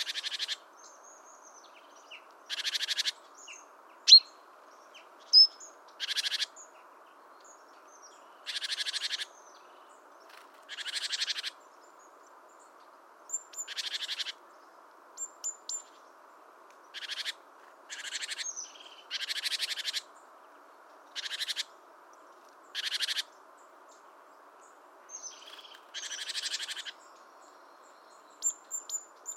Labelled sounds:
Great Tit (Parus major)
- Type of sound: call